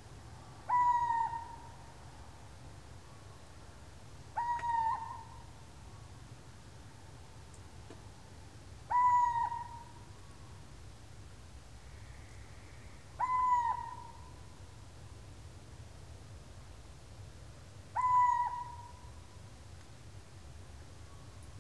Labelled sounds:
Little Owl (Athene noctua)